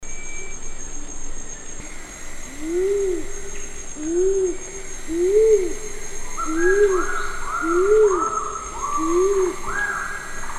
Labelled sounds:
Pink-spotted Fruit Dove (Ptilinopus perlatus)
- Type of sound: song
- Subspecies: zonurus
- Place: Kiunga Km17 on road to Tabubil, Papua New Guinea
- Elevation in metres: 70
- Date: 2015-07-21 15:38